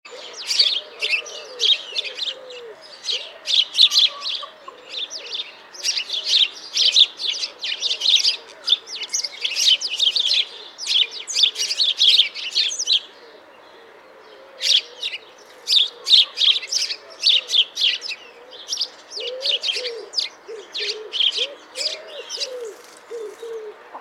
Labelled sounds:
House Sparrow (Passer domesticus)
- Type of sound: call, song
- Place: Geel, Antwerpen, Vlaanderen, Belgium
- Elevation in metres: 20
- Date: 2021-01-25 16:15